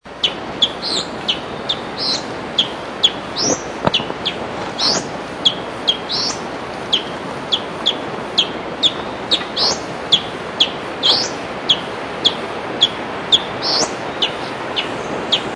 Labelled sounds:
Brazilian Tanager (Ramphocelus bresilia)
- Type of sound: call, excited calls ( answering to the play back)
- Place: Mata de Aldeia, Camaragibe, Pernambuco, Brazil
- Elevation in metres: 80
- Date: 2005-12-18 09:30